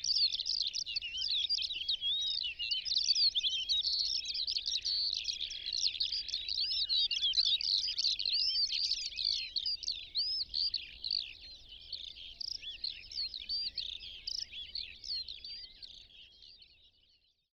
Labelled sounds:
Eurasian Skylark (Alauda arvensis)
- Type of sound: song